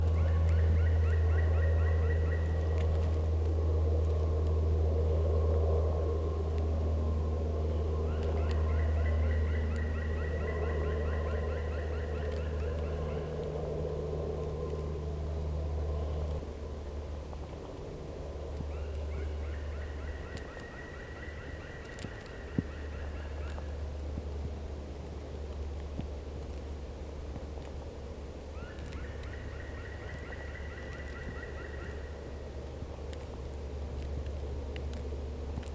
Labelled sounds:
Black Woodpecker (Dryocopus martius)
- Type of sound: song
- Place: Tyresta National Park, Sweden
- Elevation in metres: 40
- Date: 2012-03-20
- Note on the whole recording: 75 Metres range